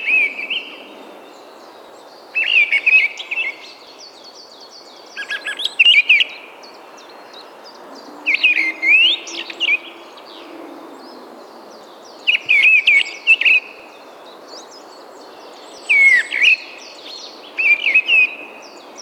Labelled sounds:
Mistle Thrush (Turdus viscivorus)
- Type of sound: song